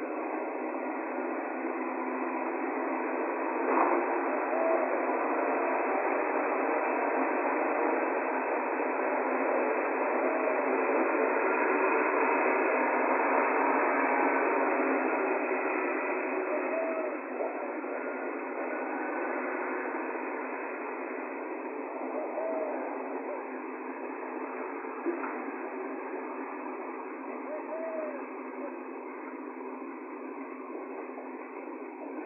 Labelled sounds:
Eurasian Collared Dove (Streptopelia decaocto)